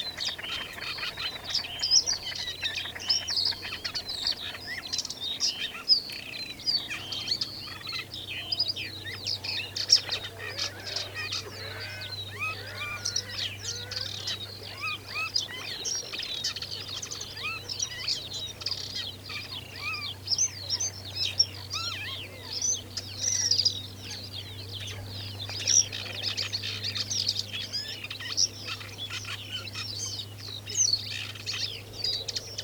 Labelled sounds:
Paddyfield Warbler (Acrocephalus agricola)
- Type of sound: song